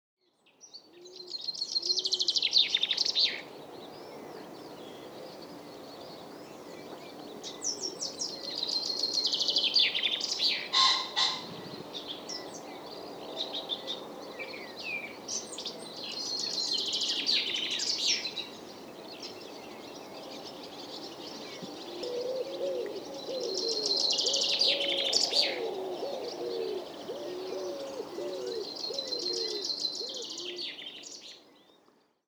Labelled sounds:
Common Chaffinch (Fringilla coelebs)
- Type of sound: flight call, song
- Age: adult
- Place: Daviaud - Marais Neuf, France
- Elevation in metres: 0
- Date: 2023-04-19 11:05